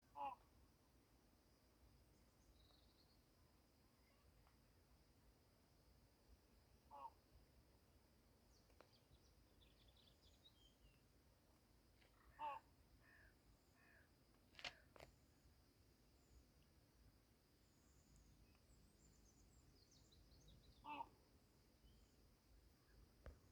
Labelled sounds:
Eurasian Bittern (Botaurus stellaris)
- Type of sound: flight call
- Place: Broadland (near Strumpshaw), Norfolk, England, United Kingdom
- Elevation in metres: 2
- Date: 2022-03-14 18:30
- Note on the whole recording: Bittern calling while in flight and circling a reedbed, in near darkness